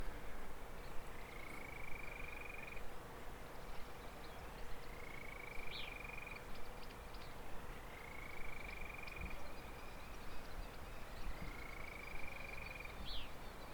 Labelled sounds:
Pale-bellied Tapaculo (Scytalopus griseicollis)
- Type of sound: song
- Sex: male
- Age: adult
- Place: Reserva Guaquira, Vereda Pueblo Nuevo, Ubaque, Cundinamarca, Colombia
- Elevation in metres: 2800
- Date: 2020-01-06 06:30
- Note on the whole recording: Male heard in forest edge on chusquea bamboo. This species was strongly associated to this microhabitat